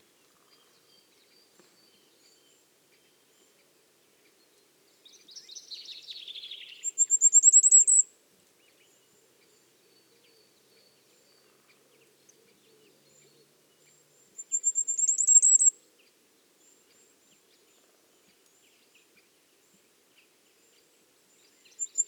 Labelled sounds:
Common Firecrest (Regulus ignicapilla)
- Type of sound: song